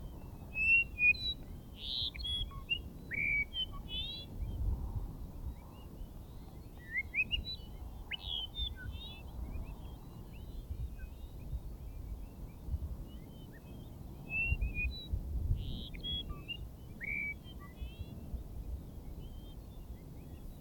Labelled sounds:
Dupont's Lark (Chersophilus duponti)
- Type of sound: song
- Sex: male
- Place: Tudela (near Ablitas), Navarra, Navarra, Spain
- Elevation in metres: 360
- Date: 2023-04-13 06:30